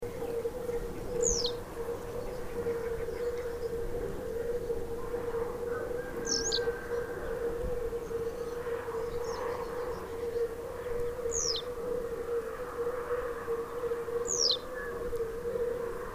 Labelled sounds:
Western Yellow Wagtail (Motacilla flava)
- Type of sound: song
- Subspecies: thunbergi
- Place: Mining subsidence by village Nadrybie-Wieś (zapadlisko kopalniane koło Nadrybia-Wiesi), Poland
- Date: 2012-05-29 10:53